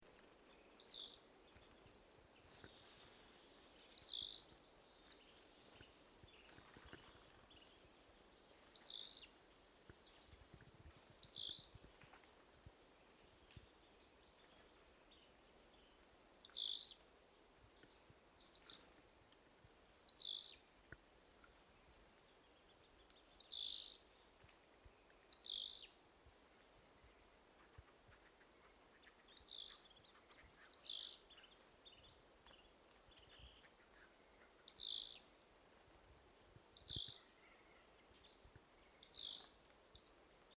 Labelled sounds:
Mexican Chickadee (Poecile sclateri)
- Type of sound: call
- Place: Rustler Park, Chiricahua Mountains, Cochise County, Arizona, United States
- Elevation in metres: 2600
- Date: 2013-11-09 11:13
- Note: Natural vocalizations from 2 birds as they foraged together. Recording not modified